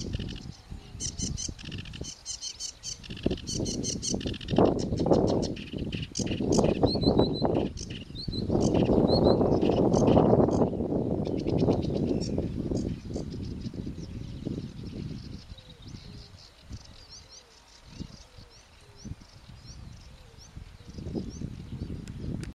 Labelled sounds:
Sedge Warbler (Acrocephalus schoenobaenus)
- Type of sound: song